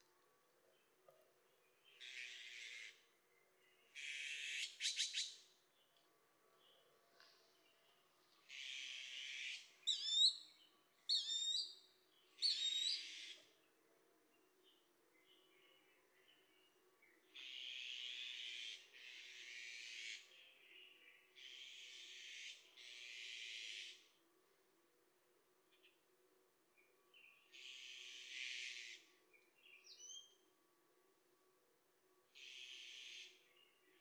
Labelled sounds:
Azure-winged Magpie (Cyanopica cyanus)